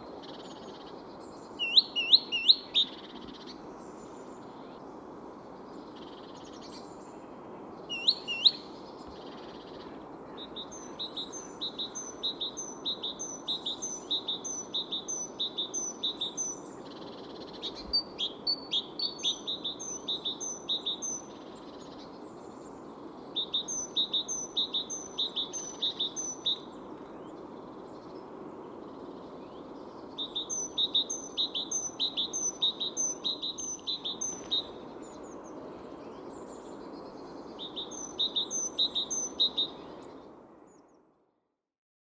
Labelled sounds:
Great Tit (Parus major)